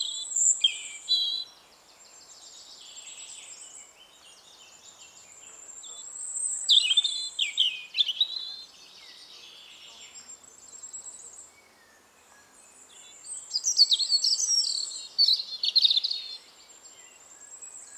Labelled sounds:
European Robin (Erithacus rubecula)
- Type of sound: song